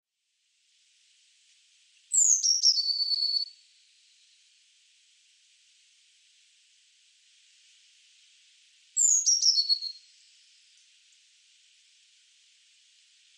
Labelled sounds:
Eurasian Blue Tit (Cyanistes caeruleus)
- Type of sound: song
- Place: Zuidoost Singelsgracht e.o., Den Haag, ZH, Netherlands
- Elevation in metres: 0
- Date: 2010-05-02 12:00
- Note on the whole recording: The local male sings while sheltering for the rain. Recording distance c 1.5 m. Recorded in mono with Sony Cybershot DSC-S600 [52.077, 4.325]